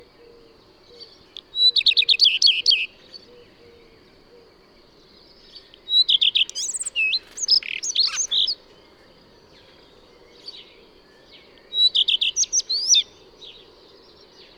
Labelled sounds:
Common Redstart (Phoenicurus phoenicurus)
- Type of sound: song
- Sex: male
- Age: adult
- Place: Chassey, Côte-d'Or, Bourgogne-Franche-Comté, France
- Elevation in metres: 311
- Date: 2018-06-10 07:51